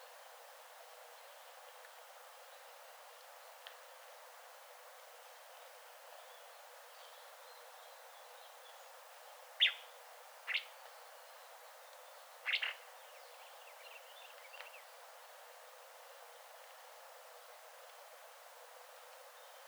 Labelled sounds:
Olivaceous Elaenia (Elaenia mesoleuca)